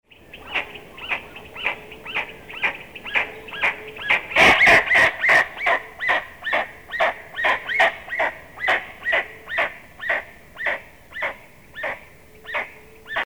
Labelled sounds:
Yungas Guan (Penelope bridgesi)
- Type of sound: song
- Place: Acambuco, Tartagal, Salta, Argentina
- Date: 2005-05-10